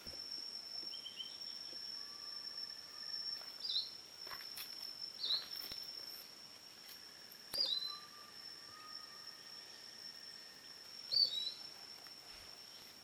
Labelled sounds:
Brown Jacamar (Brachygalba lugubris)
- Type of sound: song
- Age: adult
- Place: Sinop, Cascalheiras - Mato Grosso, Brazil
- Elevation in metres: 340
- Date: 2022-09-22 8:00
- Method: in the hand